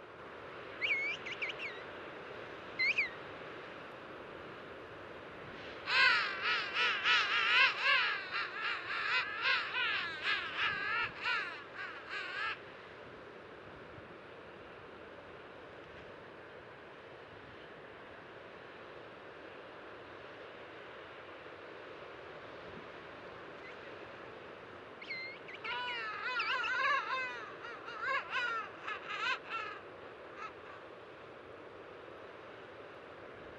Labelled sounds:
King Penguin (Aptenodytes patagonicus)